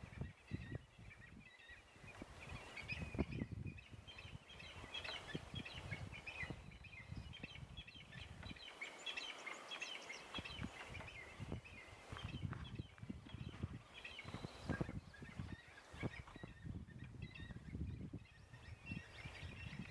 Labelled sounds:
Orange River Francolin (Scleroptila gutturalis)
- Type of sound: song